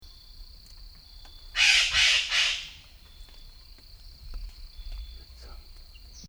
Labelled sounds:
Wahnes's Parotia (Parotia wahnesi)
- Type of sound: call
- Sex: male
- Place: Morobe Province, Papua New Guinea
- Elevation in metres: 220
- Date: 2017-08-10 16:00
- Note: Bird calling on branch above it's display area